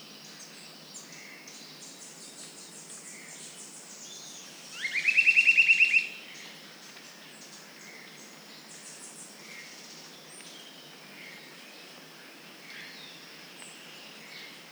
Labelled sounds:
Grey-hooded Attila (Attila rufus)
- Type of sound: alarm call